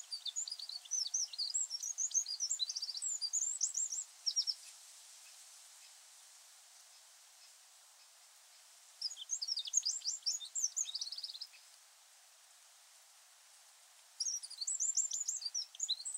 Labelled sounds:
Eurasian Wren (Troglodytes troglodytes)